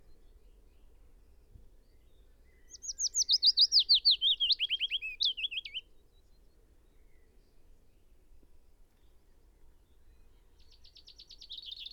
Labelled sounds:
Willow Warbler (Phylloscopus trochilus)
- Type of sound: song
- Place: Ryedale District (near Helperthorpe), North Yorkshire, England, United Kingdom
- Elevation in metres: 90
- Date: 2016-05-14 06:47